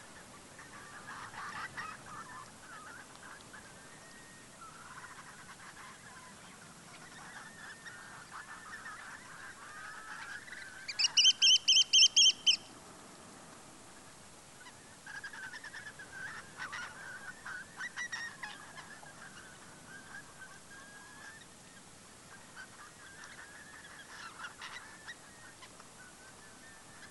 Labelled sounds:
Eurasian Whimbrel (Numenius phaeopus)
- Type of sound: chatter